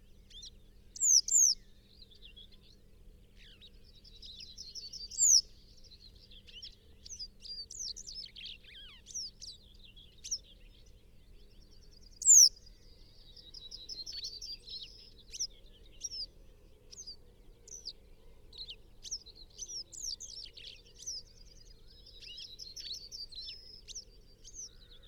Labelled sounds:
Western Yellow Wagtail (Motacilla flava)